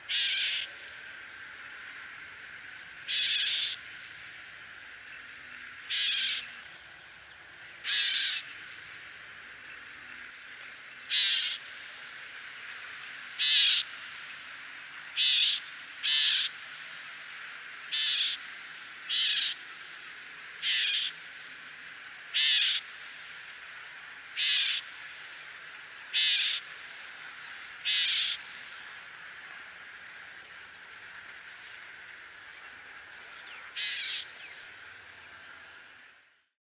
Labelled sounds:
House Wren (Troglodytes aedon)
- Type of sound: call